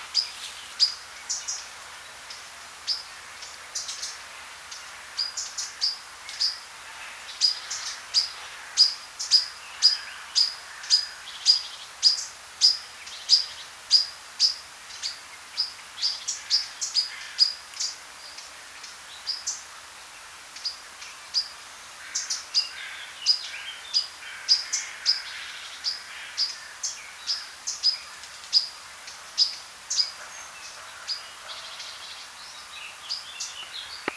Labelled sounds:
European Pied Flycatcher (Ficedula hypoleuca)
- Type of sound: call
- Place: Zagreb, City of Zagreb, Croatia
- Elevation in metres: 110
- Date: 2023-08-31 10:00